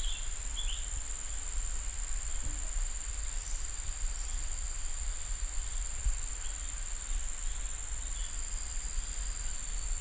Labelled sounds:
Spectacled Bulbul (Ixodia erythropthalmos)
- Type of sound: song